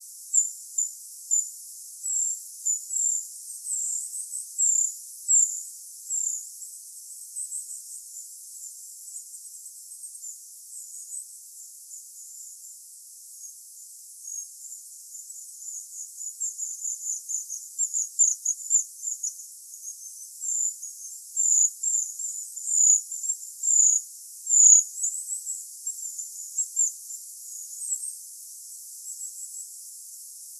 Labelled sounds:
Eurasian Treecreeper (Certhia familiaris)
- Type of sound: call
- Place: Siebentischwald, Augsburg, Bavarian Swabia, Bavaria, Germany
- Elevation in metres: 500
- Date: 2015-02-17 12:00